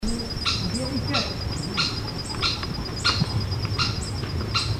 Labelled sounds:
Streaked Flycatcher (Myiodynastes maculatus)
- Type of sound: call
- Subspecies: chapmani
- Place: Guayas: 13.5 km N Salanguillo, Ecuador
- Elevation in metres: 600
- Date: 1992-07-19 12:00